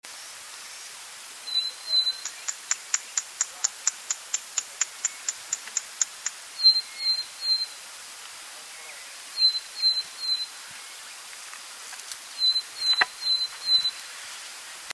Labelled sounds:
Wing-snapping Cisticola (Cisticola ayresii)
- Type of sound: call
- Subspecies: ayresii
- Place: Kaapsehoop, South Africa
- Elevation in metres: 1700
- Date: 2010-01-01 5:21